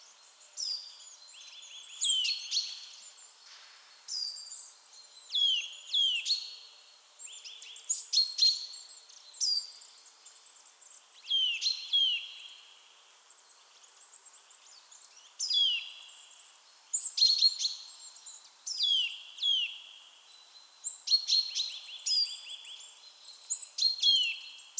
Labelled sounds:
Eurasian Nuthatch (Sitta europaea)